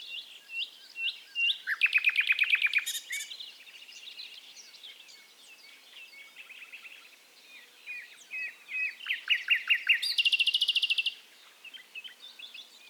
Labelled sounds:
Common Nightingale (Luscinia megarhynchos)
- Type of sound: song